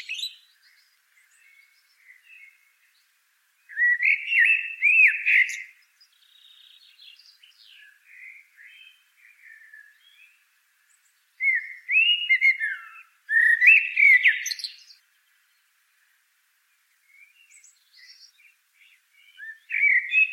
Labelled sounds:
Common Blackbird (Turdus merula)
- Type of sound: song